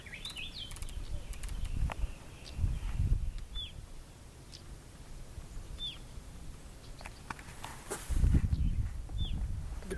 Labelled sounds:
Mountain Shrike (Lanius validirostris)
- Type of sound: call
- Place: Sto Thomas Baguio Luzon, Philippines
- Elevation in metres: 2000
- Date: 2018-03-26 07:30
- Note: Harsh sound in background like two small stones coming together